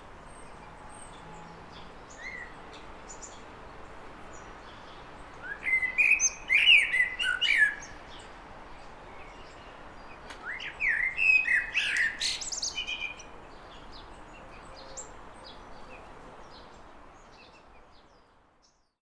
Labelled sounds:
Common Blackbird (Turdus merula)
- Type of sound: song